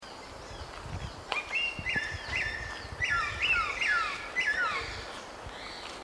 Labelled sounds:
Belford's Melidectes (Melidectes belfordi)
- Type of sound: call
- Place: "Ambua Lodge" area, Southern Highlands Province, Papua New Guinea
- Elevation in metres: 2440
- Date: 1996-08-10 06:45
- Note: Reference: NG4: 1:03:25-1:03:40